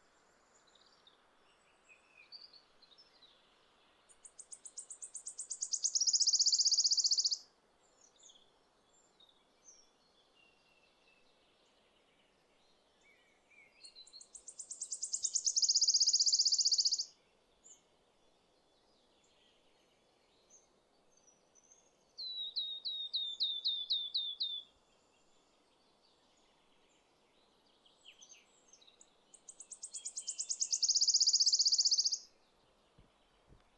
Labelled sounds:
Wood Warbler (Phylloscopus sibilatrix)
- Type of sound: song